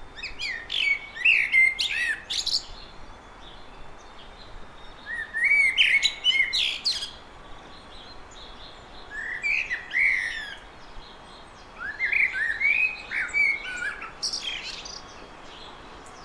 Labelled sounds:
Common Blackbird (Turdus merula)
- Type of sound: song